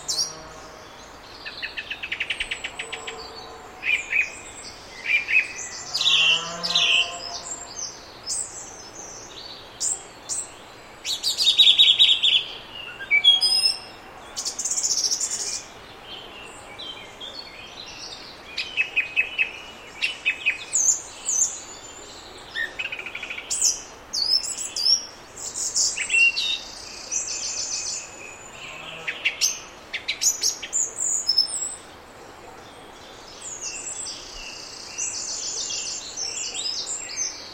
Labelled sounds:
Song Thrush (Turdus philomelos)
- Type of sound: song